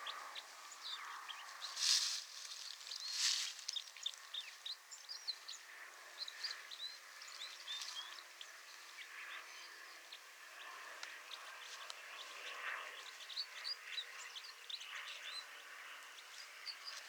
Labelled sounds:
Red Crossbill (Loxia curvirostra)